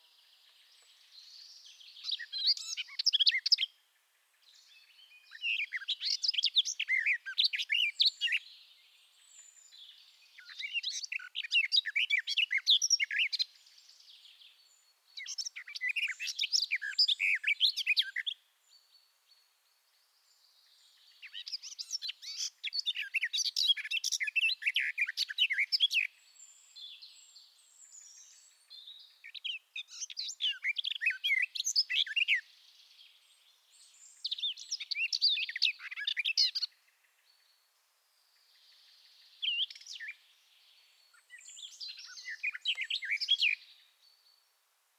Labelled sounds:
Garden Warbler (Sylvia borin)
- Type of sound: song